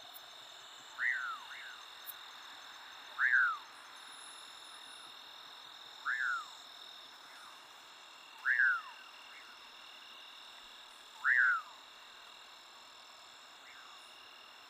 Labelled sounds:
Pauraque (Nyctidromus albicollis)
- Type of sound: song